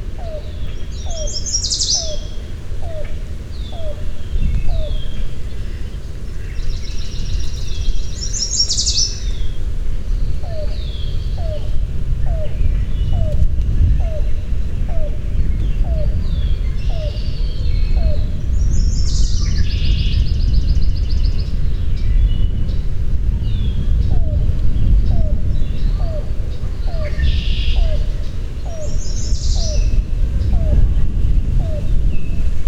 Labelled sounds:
Yellow-billed Cuckoo (Coccyzus americanus)
- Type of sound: song